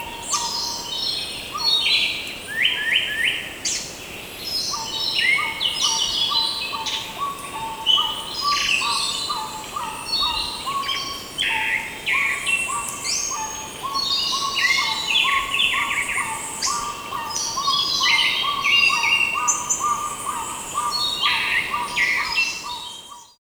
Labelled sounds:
Crested Guan (Penelope purpurascens)
- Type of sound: call